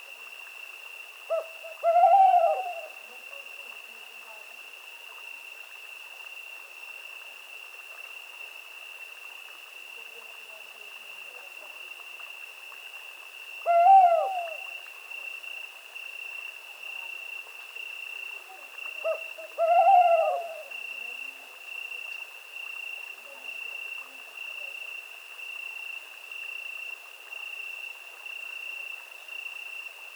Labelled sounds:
Tawny Owl (Strix aluco)
- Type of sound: call